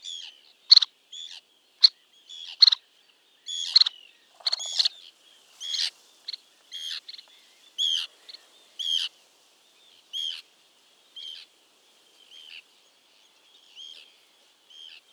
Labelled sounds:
Red-necked Phalarope (Phalaropus lobatus)